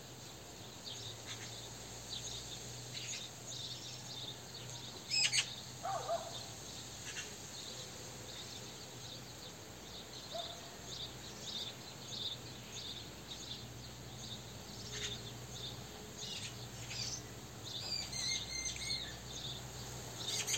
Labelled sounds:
Eurasian Magpie (Pica pica)
- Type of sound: call